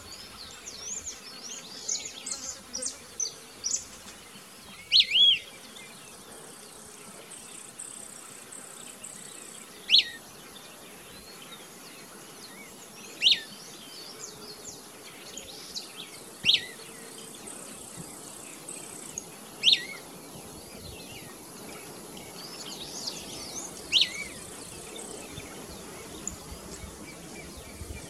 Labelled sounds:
Small-billed Elaenia (Elaenia parvirostris)